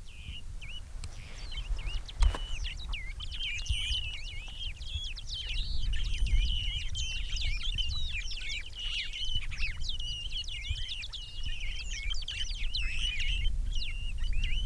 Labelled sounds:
Yellow-rumped Marshbird (Pseudoleistes guirahuro)
- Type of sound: song